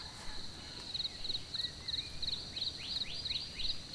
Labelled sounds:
Abbott's Babbler (Malacocincla abbotti)
- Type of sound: song
- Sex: male
- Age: adult
- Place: Protection forest, first point count on forest edge, Laos university demostration forest, Vientiane Prefecture, Laos
- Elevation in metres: 240
- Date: 2018-11-05 07:30
- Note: The second cut of the male as XC560432